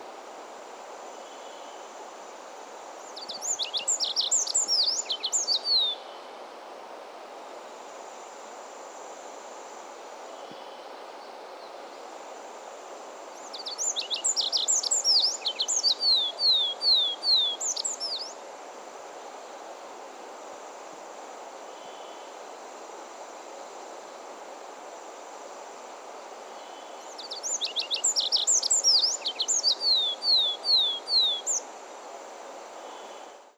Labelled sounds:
Olive-backed Pipit (Anthus hodgsoni)
- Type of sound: song